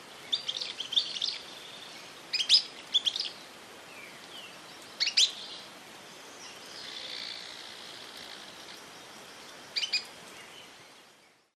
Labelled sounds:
Tawny-crowned Pygmy Tyrant (Euscarthmus meloryphus)